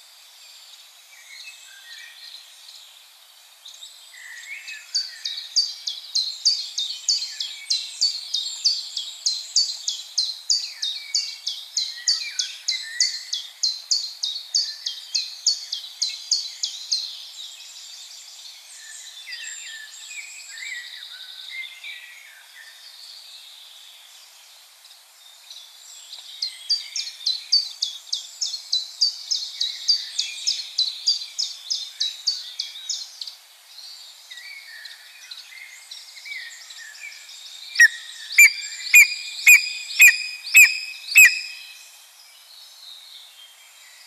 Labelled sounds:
Lesser Spotted Eagle (Clanga pomarina)
- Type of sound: call